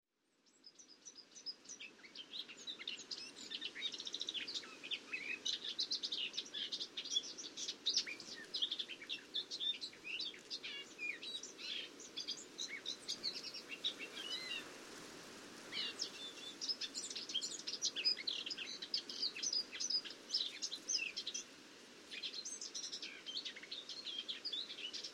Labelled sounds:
Eurasian Blackcap (Sylvia atricapilla)
- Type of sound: song
- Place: Rompon, Ardèche, Auvergne-Rhône-Alpes, France
- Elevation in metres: 240
- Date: 2011-03-12 08:30